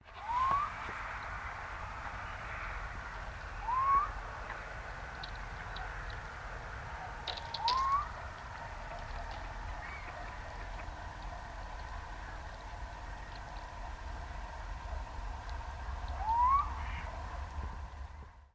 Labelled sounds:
Little Owl (Athene noctua)
- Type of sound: call
- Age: adult
- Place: La Moraña (near Aldeaseca), Ávila, Castilla y León, Spain
- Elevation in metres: 850
- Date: 2021-01-05 18:30
- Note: Bird perched above building next to a little lagoon located on the outside of a town. In the background you can hear mallards walking on ice